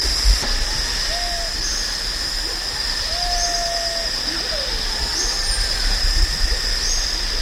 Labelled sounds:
Grey-cheeked Green Pigeon (Treron griseicauda)
- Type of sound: song
- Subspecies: sangirensis
- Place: Sangihe I: Gng. Sahengbalira, Sahengaruman, Indonesia
- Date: 1999-12-08
- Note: Previously published on AVoCet as AV5680. Certainty: slightly less than 100%. ID determined by: not specifically indicated; recordist normally sees birds recorded and indicates if any question. GPS: Threatened Birds of Asia. Habitat: forest edge